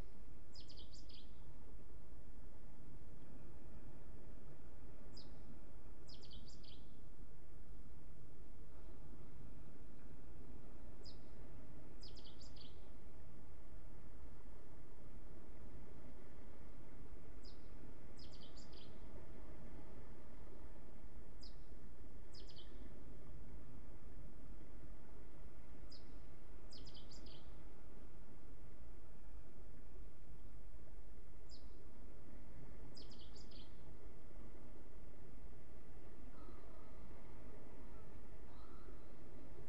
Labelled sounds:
Cetti's Warbler (Cettia cetti)
- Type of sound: song